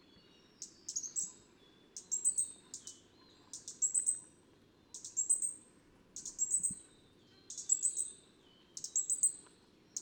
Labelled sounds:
Fire-breasted Flowerpecker (Dicaeum ignipectus)
- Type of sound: song